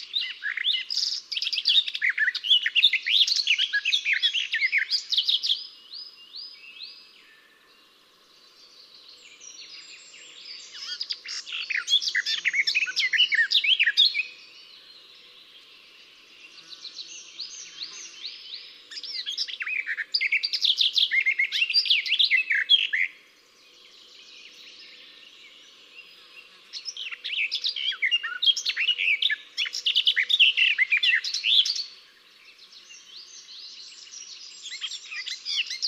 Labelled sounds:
Garden Warbler (Sylvia borin)
- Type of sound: Song